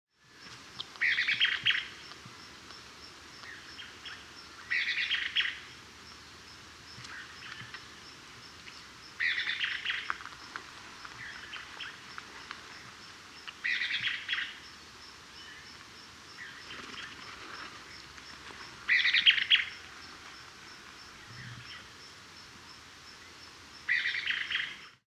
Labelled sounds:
Greater Wagtail-Tyrant (Stigmatura budytoides)
- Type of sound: dawn song
- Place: 10km southwest of San Jose de las Salinas, Cordoba, Argentina
- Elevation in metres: 180
- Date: 2013-10-11 06:30
- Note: Recorded at dawn, presumably this species. ID certainty 80%